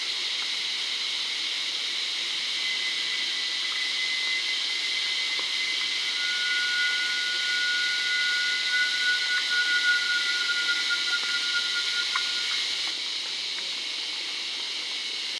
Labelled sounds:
Brazilian Tinamou (Crypturellus strigulosus)
- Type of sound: song